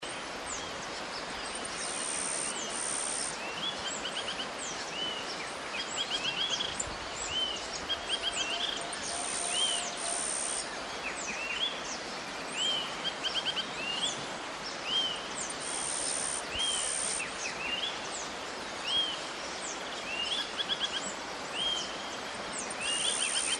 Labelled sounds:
Yellow-browed Sparrow (Ammodramus aurifrons)
- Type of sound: song
- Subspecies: aurifrons
- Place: Sector Colibrí, Cordillera del Cóndor (Zamora Chinchipe), Ecuador
- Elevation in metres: 1400
- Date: 2012-11-08 06:45